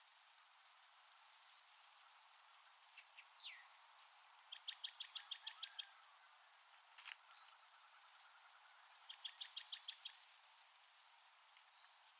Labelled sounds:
Tumbes Sparrow (Rhynchospiza stolzmanni)
- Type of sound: song